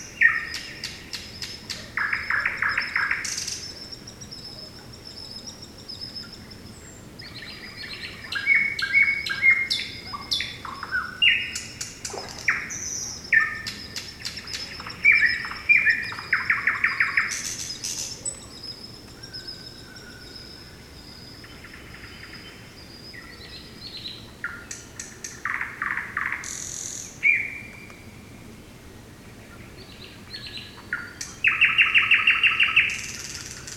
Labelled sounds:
Thrush Nightingale (Luscinia luscinia)
- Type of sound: song